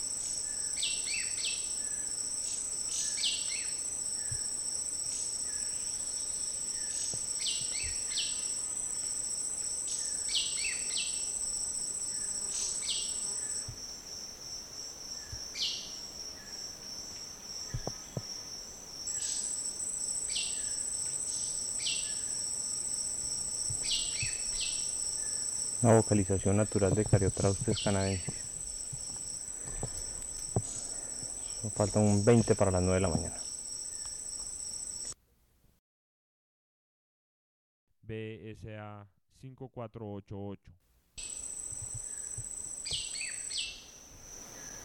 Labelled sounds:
Yellow-green Grosbeak (Caryothraustes canadensis)